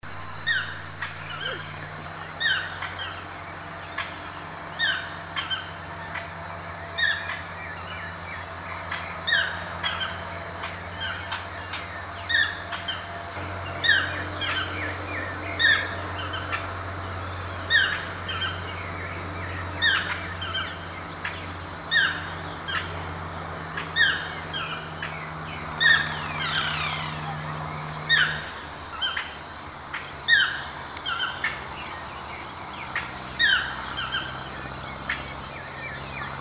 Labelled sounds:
Yellow-throated Toucan (Ramphastos ambiguus)
- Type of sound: song
- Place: La Soledad Tunnel, 20 km NW Barinitas, Barinas, Venezuela
- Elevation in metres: 1700
- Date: 2011-03-01